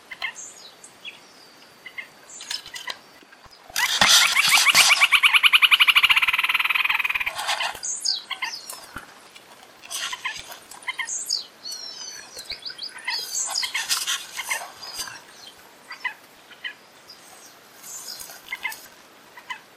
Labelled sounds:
Red-shouldered Spinetail (Synallaxis hellmayri)
- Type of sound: song
- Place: Sítio Pau Preto, Potengi-CE, Ceará, Brazil
- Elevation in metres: 550
- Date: 2019-01-05 8:51